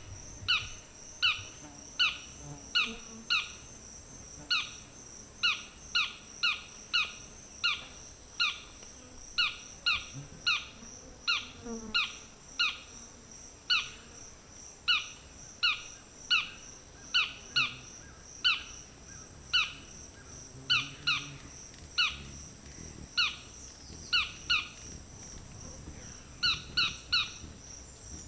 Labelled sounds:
Saffron-crested Tyrant-Manakin (Neopelma chrysocephalum)